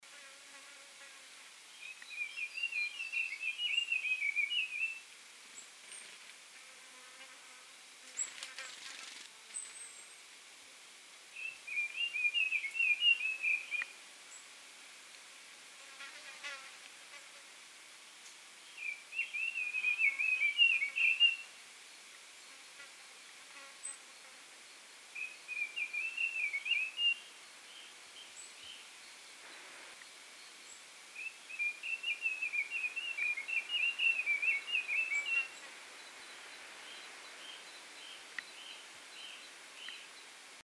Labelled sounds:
Blue-fronted Blue Flycatcher (Cyornis hoevelli)
- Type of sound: song
- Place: Wolo, Kolaka Regency, South East Sulawesi, Indonesia
- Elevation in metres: 2270
- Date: 2018-09-20 13:17